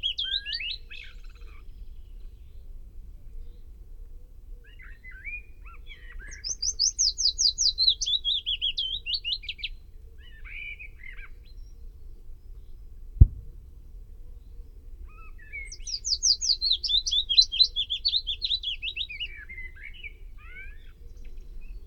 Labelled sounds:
Willow Warbler (Phylloscopus trochilus)
- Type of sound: song